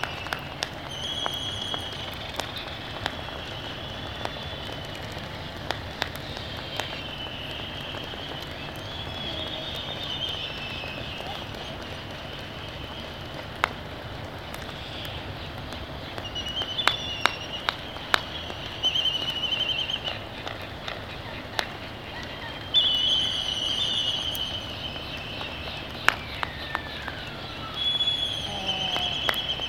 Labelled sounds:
Laysan Albatross (Phoebastria immutabilis)